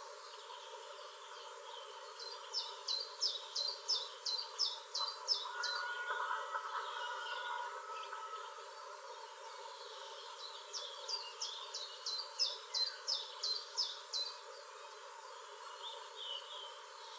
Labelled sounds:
Common Chiffchaff (Phylloscopus collybita)
- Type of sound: song